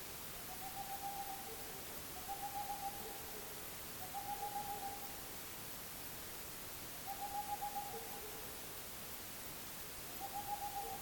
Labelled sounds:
Boreal Owl (Aegolius funereus)
- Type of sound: song